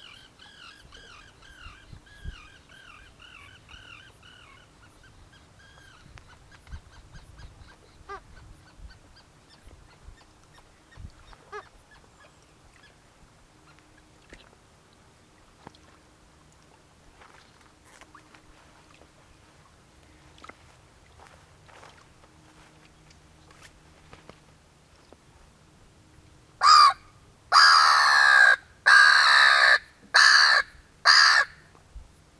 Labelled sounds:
Black-headed Gull (Chroicocephalus ridibundus)
- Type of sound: call